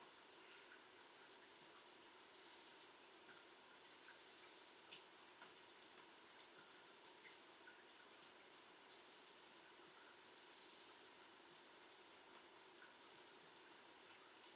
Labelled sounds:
Goldcrest (Regulus regulus)
- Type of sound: call
- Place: Edsgatan, Karlstad, Värmlands län, Sweden
- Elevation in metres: 60
- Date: 2020-10-11 07:00